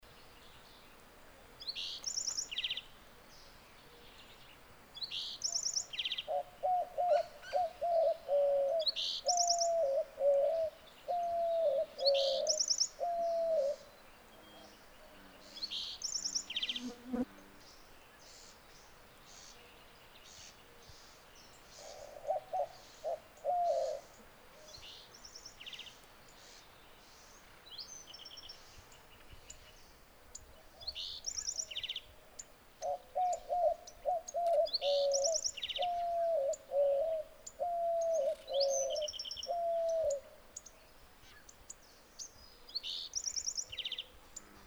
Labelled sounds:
Black-throated Sparrow (Amphispiza bilineata)
- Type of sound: song
- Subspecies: deserticola
- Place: San Bernardino National Wildlife Refuge, Cochise County, Arizona, United States
- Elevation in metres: 1100
- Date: 2011-08-13 07:10